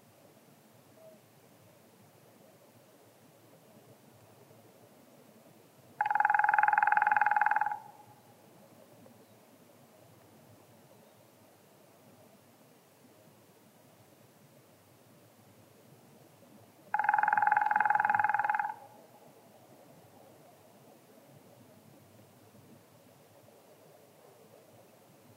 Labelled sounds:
Grey-headed Woodpecker (Picus canus)
- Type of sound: drumming